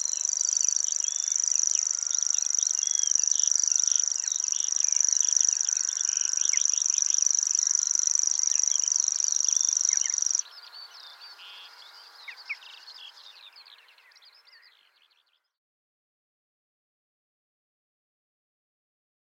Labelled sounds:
Common Grasshopper Warbler (Locustella naevia)
- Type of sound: song